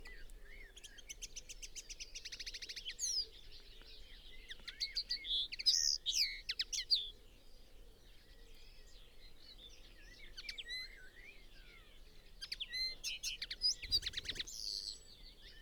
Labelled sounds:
Common Linnet (Linaria cannabina)
- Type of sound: song
- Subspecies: cannabina
- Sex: male
- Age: adult
- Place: Ryedale District (near Helperthorpe), North Yorkshire, England, United Kingdom
- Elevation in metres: 80
- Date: 2020-05-04 05:46